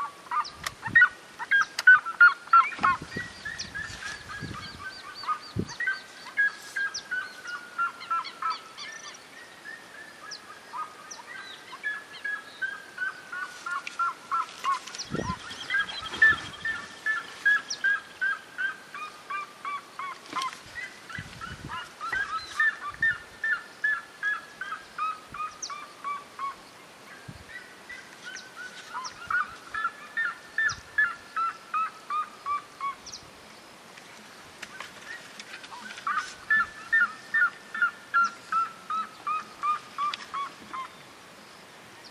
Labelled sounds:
Red-legged Seriema (Cariama cristata)
- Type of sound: call